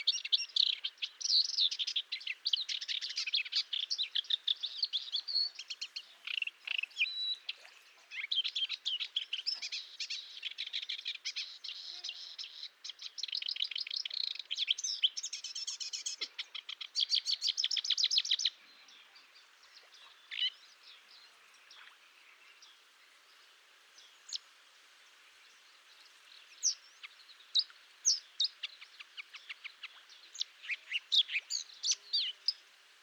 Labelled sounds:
Paddyfield Warbler (Acrocephalus agricola)
- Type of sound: song